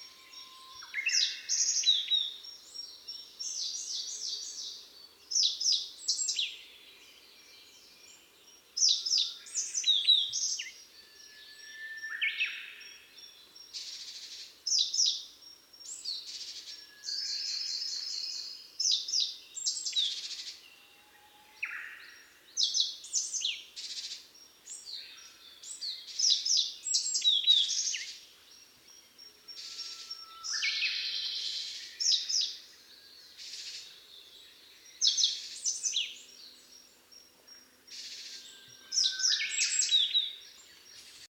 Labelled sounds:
Yellow Bunting (Emberiza sulphurata)
- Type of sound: song